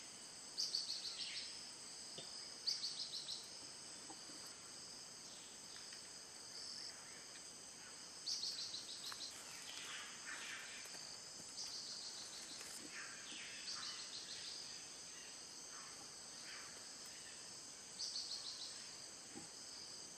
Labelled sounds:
Spot-backed Antbird (Hylophylax naevius)
- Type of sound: call
- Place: Trilha de águas claras - Serra dos Carajás, Pará, Brazil
- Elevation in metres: 400
- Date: 2023-09-09 13:42